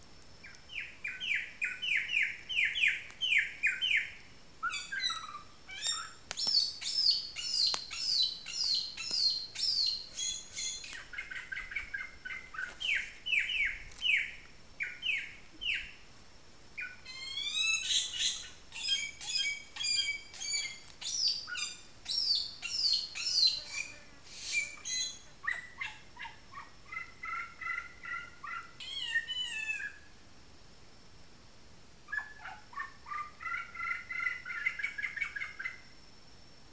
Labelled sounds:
Bare-throated Whistler (Pachycephala nudigula)
- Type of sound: song
- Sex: male
- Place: Paku, Sano Nggoang, West Manggarai, East Nusa Tenggara, Indonesia
- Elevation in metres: 941
- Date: 2013-07-16 14:00
- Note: Recording in primary forest located on Wae Ndeo, Paku, Golo Manting Village. This bird can imitate a variety of sounds from different species, including Red-cheeked Parrot, Elegant pitta, Flores Crow, and others